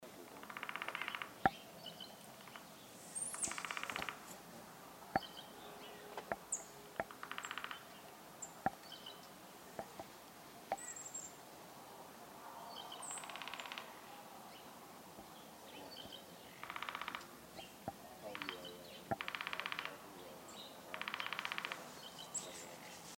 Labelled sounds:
Downy Woodpecker (Dryobates pubescens)
- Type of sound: drumming
- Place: Hawk Woods Nature Center, Oakland County, Michigan, United States
- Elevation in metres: 280
- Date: 2016-02-13 08:30
- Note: Slow speed (16-17/s) suggests Downy. One was present at the time. Editing: None. Equipment: Olympus WS-822 digital recorder with Audio-technica ATR 6550 shotgun